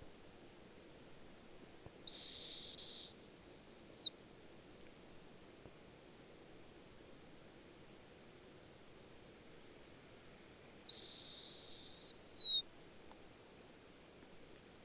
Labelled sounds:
Snowy Owl (Bubo scandiacus)